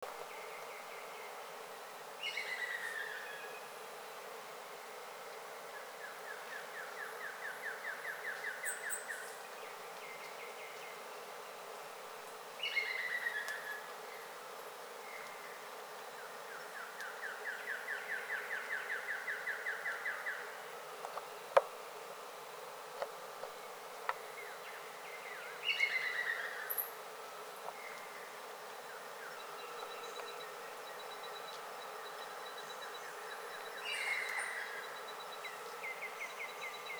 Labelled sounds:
Black-banded Woodcreeper (Dendrocolaptes picumnus)
- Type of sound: song
- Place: Manoel Urbano, State of Acre, Brazil
- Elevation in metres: 240
- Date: 2017-07-19 07:00
- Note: FCF 2695